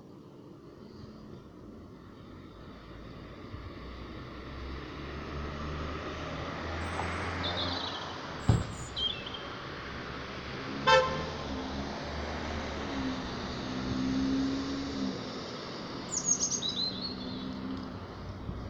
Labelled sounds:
European Robin (Erithacus rubecula)